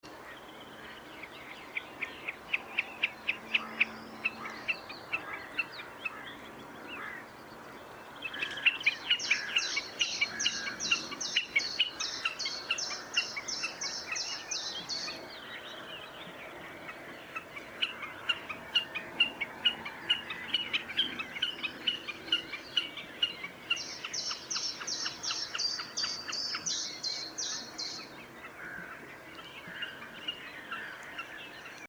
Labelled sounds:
Common Snipe (Gallinago gallinago)
- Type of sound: song
- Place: Bad Tölz-Wolfratshausen (near Schlehdorf), Upper Bavaria, Bavaria, Germany
- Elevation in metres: 600
- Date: 2014-04-12 07:00